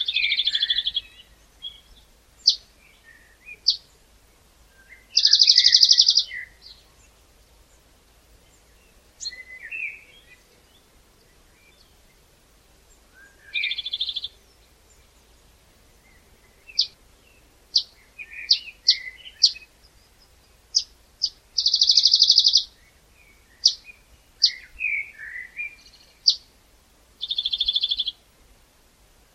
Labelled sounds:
Eastern Bonelli's Warbler (Phylloscopus orientalis)